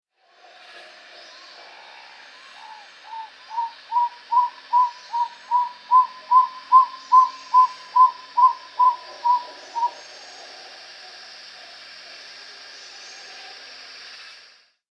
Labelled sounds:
Tody Motmot (Hylomanes momotula)
- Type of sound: song
- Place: Las Heliconias Lodge, Alajuela, Costa Rica
- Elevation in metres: 800
- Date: 2010-03-26 05:35
- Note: (Background: Howler monkey)